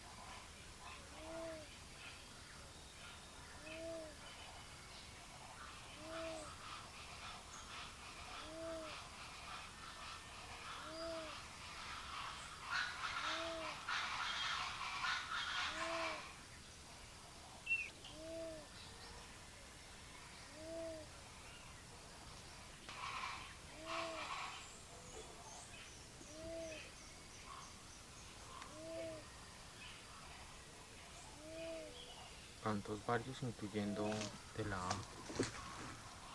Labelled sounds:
Grey-headed Dove (Leptotila plumbeiceps)